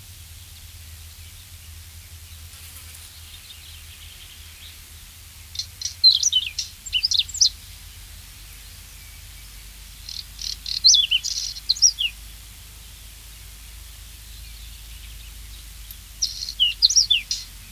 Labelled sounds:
Whinchat (Saxicola rubetra)
- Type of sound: song